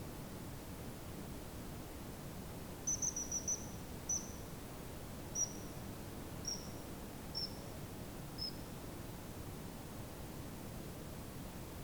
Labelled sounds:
Common Kingfisher (Alcedo atthis)
- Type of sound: nocturnal flight call
- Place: Montgeron (Quartier Gare), Essonne, Île-de-France, France
- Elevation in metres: 60
- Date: 2023-08-11 03:45